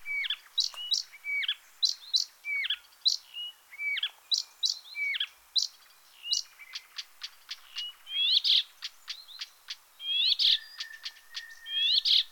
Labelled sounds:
Blyth's Reed Warbler (Acrocephalus dumetorum)